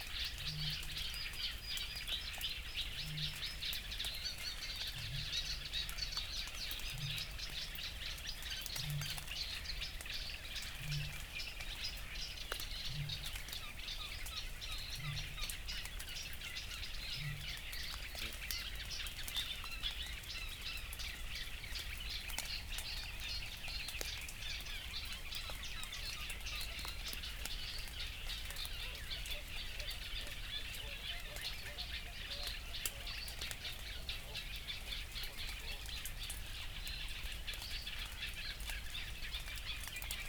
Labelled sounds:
Eurasian Bittern (Botaurus stellaris)
- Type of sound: song